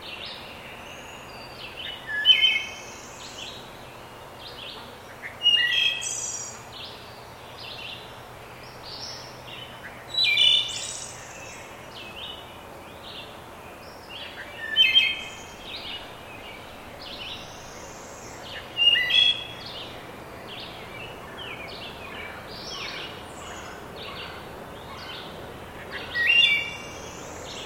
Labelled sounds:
Wood Thrush (Hylocichla mustelina)
- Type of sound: song
- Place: Prairie Oaks Metro Park--Sycamore Plains Area, United States
- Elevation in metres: 280
- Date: 2014-05-25 08:50